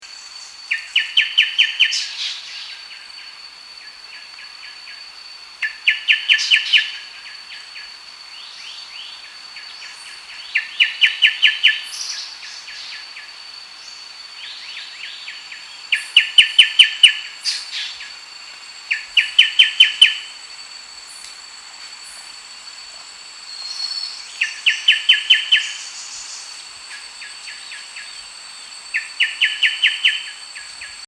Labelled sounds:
Pin-striped Tit-Babbler (Mixornis gularis)
- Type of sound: call
- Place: Krabi, Thailand
- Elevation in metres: 0
- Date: 2002-04-09
- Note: Flying along limestone cliff at edge of mangroves